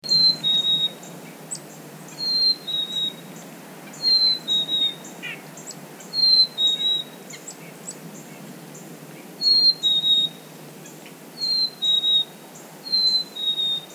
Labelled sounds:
Black-capped Chickadee (Poecile atricapillus)
- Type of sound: song
- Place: Morton Arboretum, DuPage County, Illinois, United States
- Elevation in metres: 220
- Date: 2017-03-03 10:27